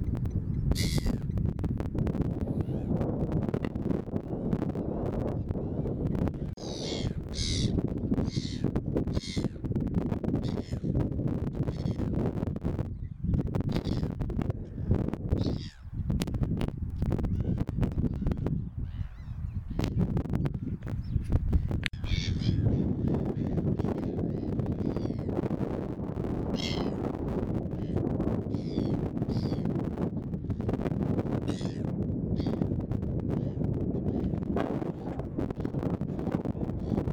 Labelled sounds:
Grey-headed Gull (Chroicocephalus cirrocephalus)
- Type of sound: call